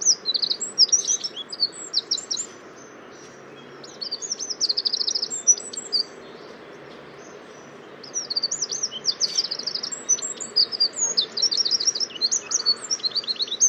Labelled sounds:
Eurasian Wren (Troglodytes troglodytes)
- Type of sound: song